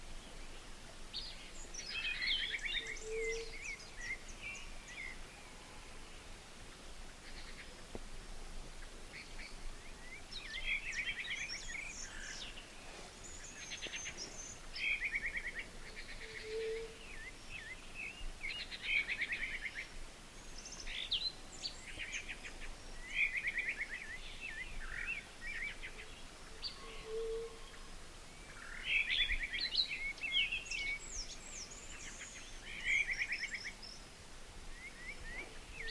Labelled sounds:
White-tipped Dove (Leptotila verreauxi)
- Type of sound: song
- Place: La Playa de Belen, ANUC Los Estoraques, Sector Piritama, Norte de Santander, Colombia
- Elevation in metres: 1450
- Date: 2005-06-24 7:07
- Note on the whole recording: Dia bien destapado